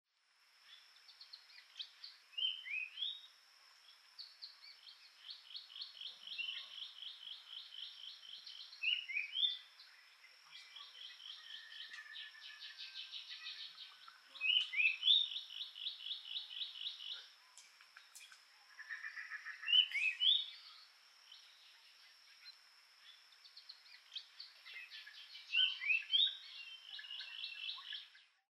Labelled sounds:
Ansorge's Greenbul (Eurillas ansorgei)
- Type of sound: song
- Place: Buhoma, Bwindi Impenetrable Forest, Uganda
- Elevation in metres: 1500
- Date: 2015-03-01 10:46
- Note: Same individual as in XC246251. Habitat: primary evergreen forest